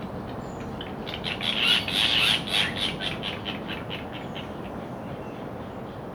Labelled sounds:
White Tern (Gygis alba)
- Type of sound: call
- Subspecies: candida
- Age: adult
- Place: Cousin Island Special Reserve, Seychelles
- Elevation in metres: 20
- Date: 2022-02-24 12:30